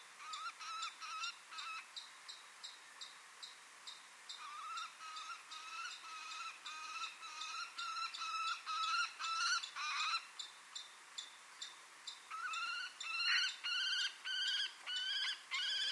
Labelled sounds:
Common Kestrel (Falco tinnunculus)
- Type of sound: call